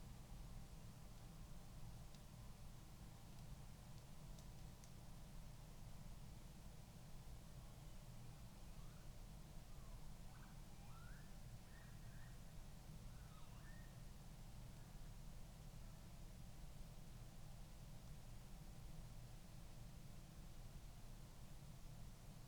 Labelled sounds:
Tawny Owl (Strix aluco)